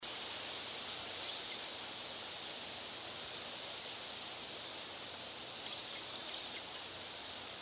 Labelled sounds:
Sooty Grassquit (Asemospiza fuliginosa)
- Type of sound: song
- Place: Serra do Ouro, Estação Ecológica de Murici, Murici, Alagoas, Brazil
- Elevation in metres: 220
- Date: 2002-10-09 11:15
- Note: DCB 427-5